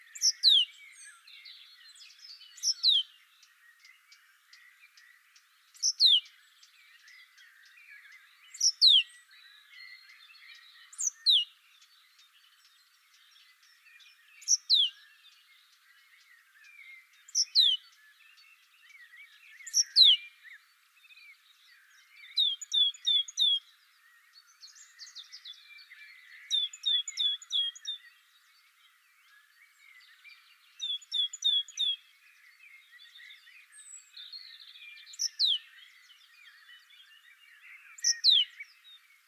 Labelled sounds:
Great Tit (Parus major)
- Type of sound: call
- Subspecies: major
- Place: Region Hannover (Deister near Hohenbostel), Niedersachsen, Germany
- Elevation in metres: 170
- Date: 2021-04-20 20:21